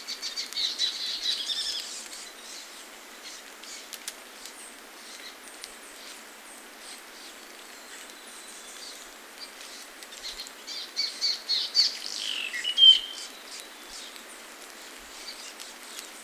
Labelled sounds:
Pipipi (Mohoua novaeseelandiae)
- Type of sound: call